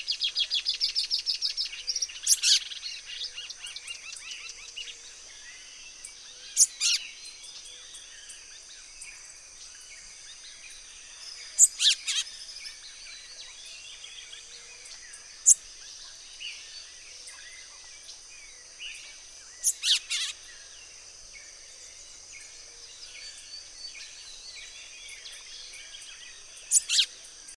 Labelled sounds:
Scarlet-rumped Tanager (Ramphocelus passerinii)
- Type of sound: call